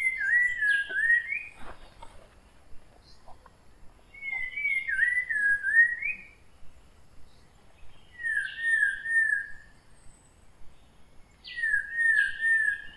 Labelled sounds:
Rufous-tailed Shama (Copsychus pyrropygus)
- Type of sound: song